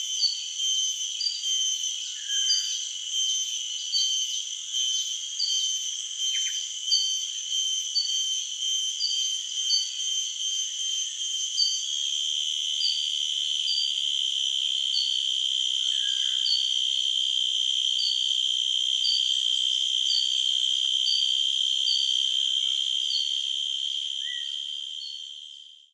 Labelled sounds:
Sakhalin Leaf Warbler (Phylloscopus borealoides)
- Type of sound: call